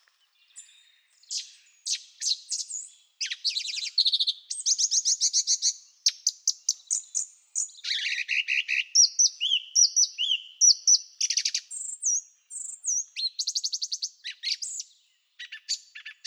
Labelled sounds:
Song Thrush (Turdus philomelos)
- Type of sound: song
- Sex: male
- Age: adult
- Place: Arrondissement de Bernay (near La Haye-Aubrée), Eure, Normandie, France
- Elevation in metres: 130
- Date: 2022-04-13 21:27
- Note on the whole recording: La Haye-Aubrée (27)